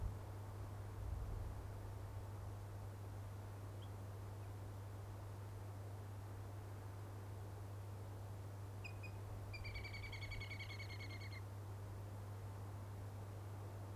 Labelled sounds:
Little Grebe (Tachybaptus ruficollis)
- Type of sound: nocturnal flight call
- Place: Great Britain, Kent, England, United Kingdom
- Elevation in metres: 10
- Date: 2022-03-24 23:56
- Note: -Tascam DR-40x